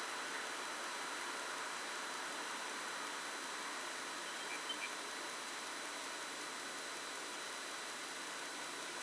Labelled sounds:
Gadwall (Mareca strepera)
- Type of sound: nocturnal flight call
- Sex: male
- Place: Dirigentvägen, Sweden
- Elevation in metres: 30
- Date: 2024-03-27 20:14
- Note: Very faint recording but shold be a male Gadwall flying past with the grunts and whistles. Nocmig in suburban Uppsala